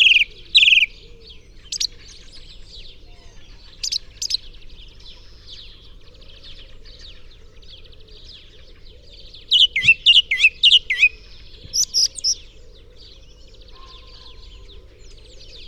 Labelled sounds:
Song Thrush (Turdus philomelos)
- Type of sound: song